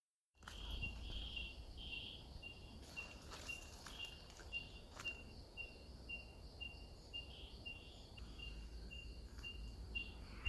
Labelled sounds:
West African Wattle-eye (Platysteira hormophora)
- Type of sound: song
- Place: Western Area Rural, Western Area, Sierra Leone
- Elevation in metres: 130
- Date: 2018-08-10 09:30